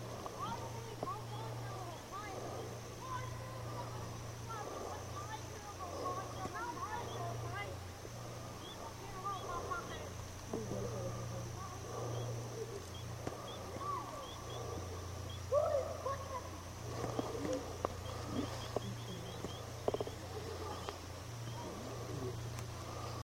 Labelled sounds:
Black-breasted Mannikin (Lonchura teerinki)
- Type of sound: call